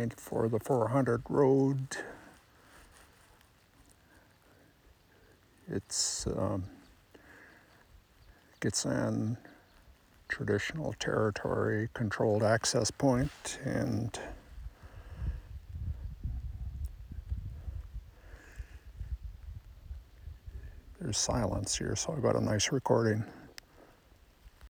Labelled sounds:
Red Crossbill (Loxia curvirostra)
- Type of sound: flight call